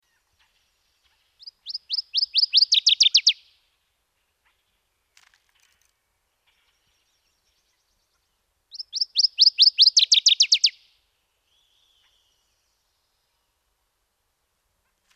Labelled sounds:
Northern Waterthrush (Parkesia noveboracensis)
- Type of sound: song
- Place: South Bay Bog, Coos Co., New Hampshire, United States
- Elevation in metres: 500
- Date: 2010-06-09 07:45